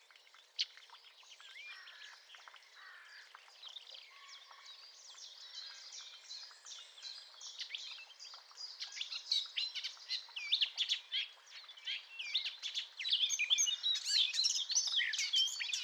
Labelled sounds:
Eurasian Blackcap (Sylvia atricapilla)